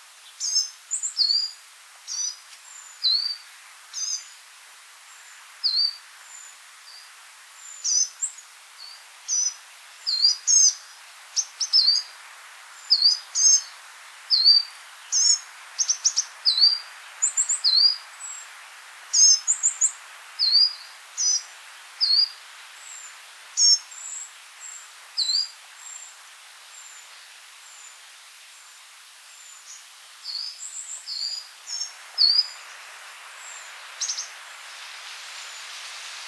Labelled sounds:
Coal Tit (Periparus ater)